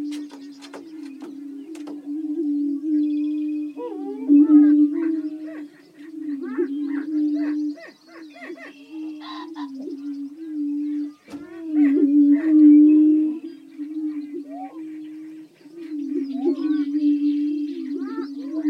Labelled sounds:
Greater Prairie Chicken (Tympanuchus cupido)
- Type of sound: song